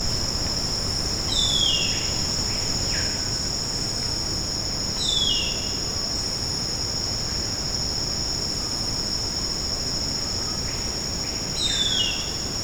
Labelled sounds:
Black-faced Hawk (Leucopternis melanops)
- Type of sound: song
- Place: Los Amigos research station, Peru
- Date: 2009-07-22
- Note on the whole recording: track T2192. Certainty: 95%. Bird not seen. Sounds more like melanops than kuhli, both of which occur at this site